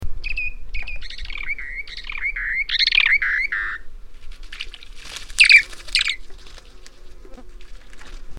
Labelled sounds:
Short-billed Dowitcher (Limnodromus griseus)
- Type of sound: call, song
- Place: Churchill, MB, Canada
- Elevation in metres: 5
- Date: 2010-06-20 9:26
- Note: Vocalizations given from bird engaged by another SBDO in an aggressive context (hear splashing/fluttering near end)